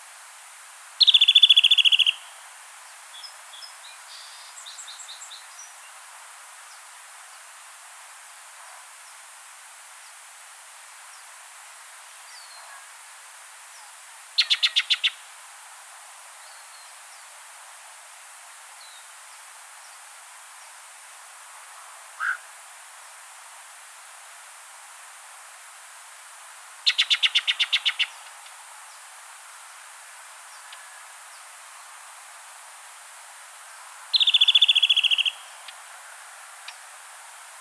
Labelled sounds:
Yellow-breasted Chat (Icteria virens)